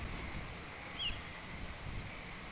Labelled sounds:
Little Ringed Plover (Charadrius dubius)
- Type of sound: call, flight call, nocturnal flight call
- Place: Rochefort, Charente-Maritime, Nouvelle-Aquitaine, France
- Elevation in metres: 10
- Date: 2024-04-03 02:30